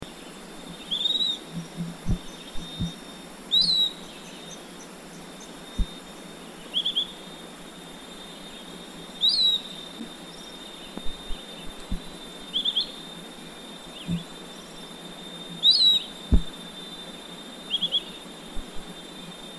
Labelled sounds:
Piratic Flycatcher (Legatus leucophaius)
- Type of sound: song
- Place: Porto Seguro, Bahia, Brazil
- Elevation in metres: 80
- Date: 2011-10-30 06:30